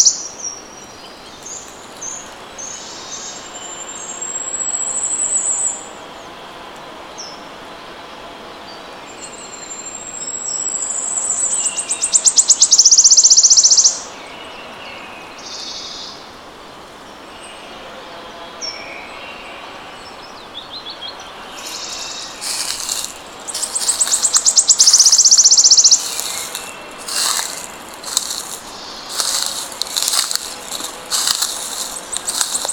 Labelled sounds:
Wood Warbler (Phylloscopus sibilatrix)
- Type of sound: song